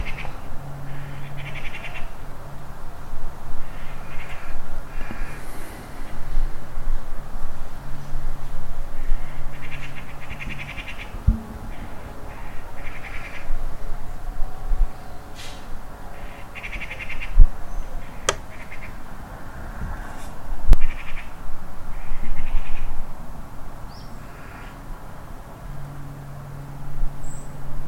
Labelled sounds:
Eurasian Magpie (Pica pica)
- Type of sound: call
- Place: Alter Botanischer Garten, Göttingen, Niedersachsen, Germany
- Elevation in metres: 160
- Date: 2017-10-10 17:00
- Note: Male seen and heard at canopy at Botanical Garden. Recording distance was 8 meters